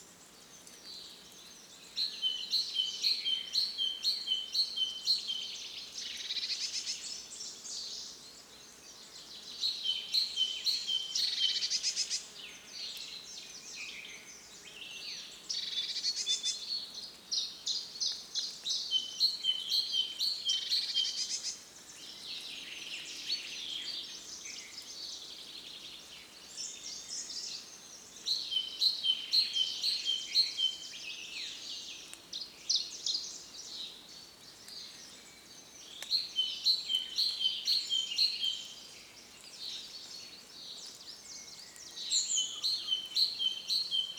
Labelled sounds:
Great Tit (Parus major)
- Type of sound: song